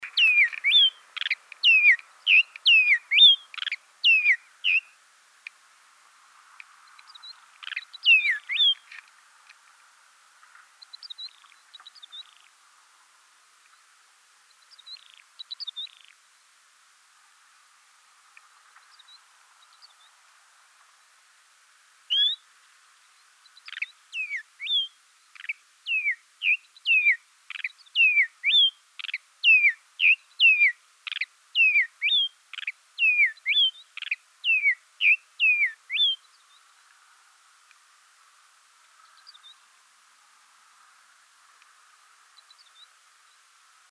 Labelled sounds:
Ant-eating Chat (Myrmecocichla formicivora)
- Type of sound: song
- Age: adult
- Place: Tankwa Padstal area, Breede River DC, Cape Winelands, Western Cape, South Africa
- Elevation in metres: 500
- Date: 2019-10-22 10:15